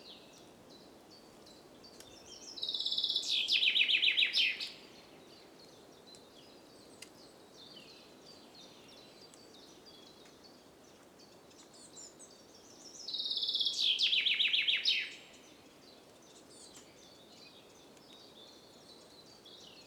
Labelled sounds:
Common Chaffinch (Fringilla coelebs)
- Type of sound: song